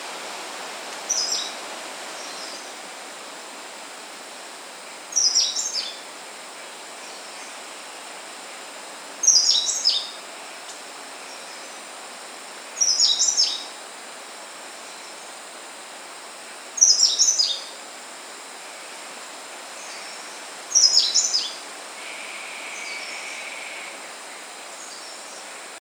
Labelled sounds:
Mountain Leaf Warbler (Phylloscopus trivirgatus)
- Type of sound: song